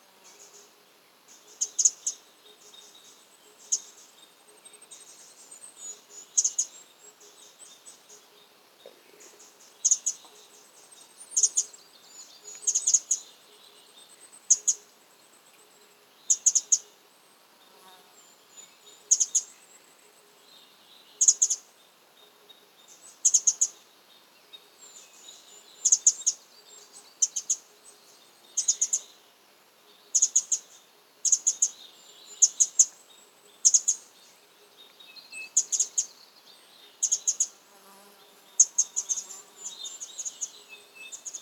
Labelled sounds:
Eurasian Wren (Troglodytes troglodytes)
- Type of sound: call